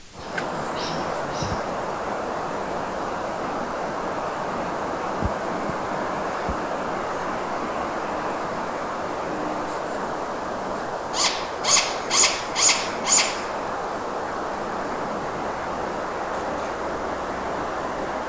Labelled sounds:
Great Grey Owl (Strix nebulosa)
- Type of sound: begging call
- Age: juvenile
- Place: Dumme mosse, Jönköpings län, Sweden
- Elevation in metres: 240
- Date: 2021-08-18 09:30